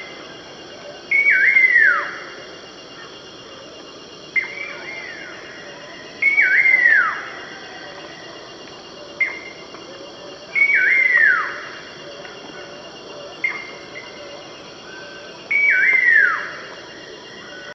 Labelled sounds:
Great Eared Nightjar (Lyncornis macrotis)
- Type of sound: song